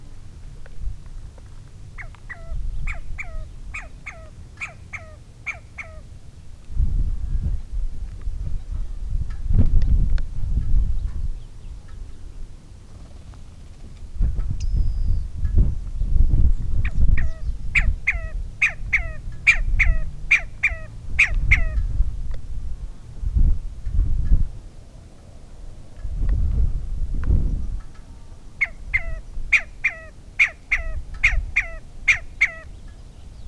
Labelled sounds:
Scaled Quail (Callipepla squamata)
- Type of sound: song
- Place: Stateline Road, near Portal, Arizona, United States
- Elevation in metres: 1300
- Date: 2018-08-22 17:55